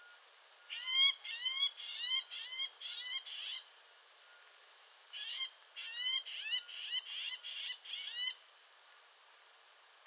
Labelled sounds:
Loggerhead Shrike (Lanius ludovicianus)
- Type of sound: call